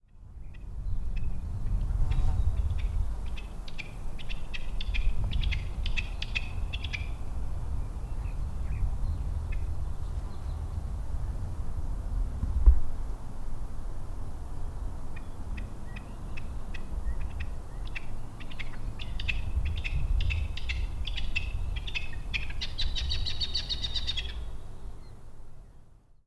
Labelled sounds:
Rock Partridge (Alectoris graeca)
- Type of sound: song
- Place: Jaun, La Gruyère, Fribourg, Switzerland
- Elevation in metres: 1600
- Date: 2017-05-28 10:00